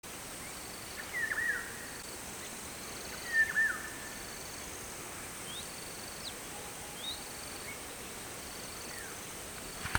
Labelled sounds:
Maroon Oriole (Oriolus traillii)
- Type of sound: song
- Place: Tatkon, Yamethin, Naypyidaw Union Territory, Myanmar
- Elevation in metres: 440
- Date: 2015-10-25 09:30